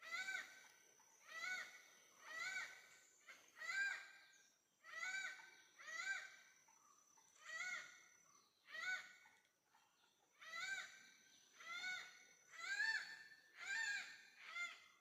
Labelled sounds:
Malabar Grey Hornbill (Ocyceros griseus)
- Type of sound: call
- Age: adult
- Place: Palakkad, Kerala, India
- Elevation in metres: 820
- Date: 2020-01-18 14:30
- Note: High quality sound isolation by Raven Pro although call is continuous, Habitat : Evergreen forest with Coffee and tea plantations